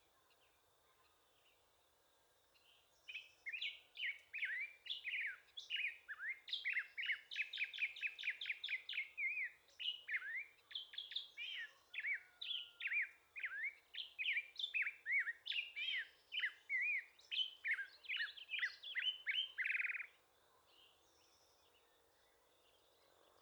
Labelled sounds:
Black-headed Grosbeak (Pheucticus melanocephalus)
- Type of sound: song